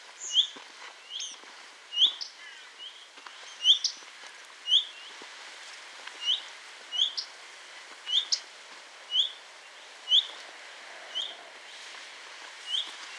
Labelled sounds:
Common Redstart (Phoenicurus phoenicurus)
- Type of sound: call, intermediate call
- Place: Rogliano, Haute-Corse, Corse, France
- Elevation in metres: 0
- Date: 2019-04-16 07:00